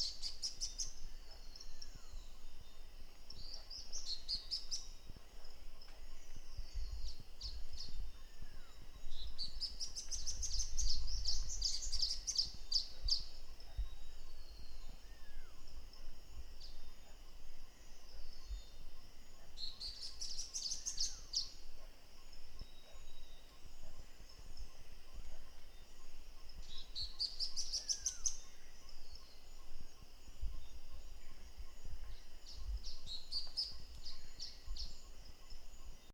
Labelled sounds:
Green Longtail (Urolais epichlorus)
- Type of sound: call, song
- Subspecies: epichlorus
- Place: Rumpi Hills northwest of Dikome Balue, Cameroon
- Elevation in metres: 1400
- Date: 2015-03-21 07:32